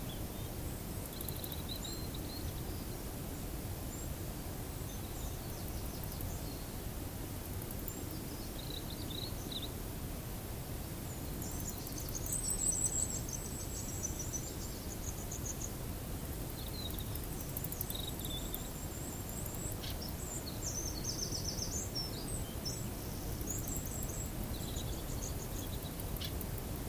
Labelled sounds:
Eurasian Reed Warbler (Acrocephalus scirpaceus)
- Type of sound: call